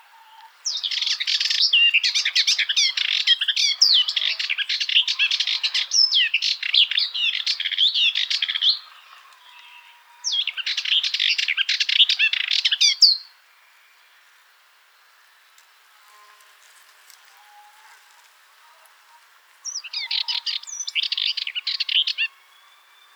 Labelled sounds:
Sardinian Warbler (Curruca melanocephala)
- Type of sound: song